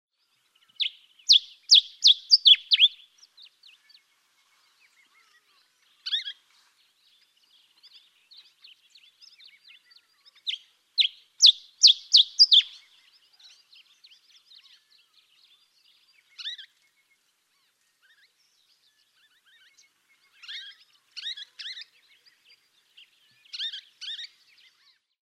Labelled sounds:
Cape Bunting (Emberiza capensis)